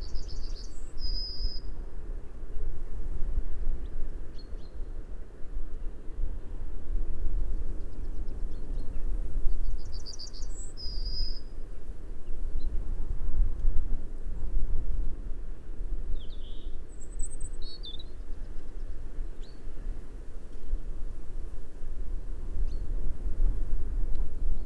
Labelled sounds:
Yellowhammer (Emberiza citrinella)
- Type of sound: song